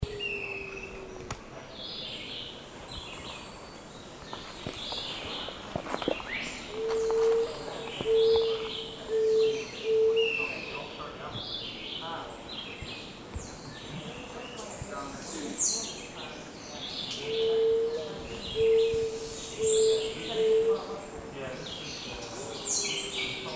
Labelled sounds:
Lesser Antillean Pewee (Contopus latirostris)
- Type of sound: call, calls (drawn out purr)
- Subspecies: blancoi
- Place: Rio Abajo State Forest, Puerto Rico
- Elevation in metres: 330
- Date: 2009-03-30 09:00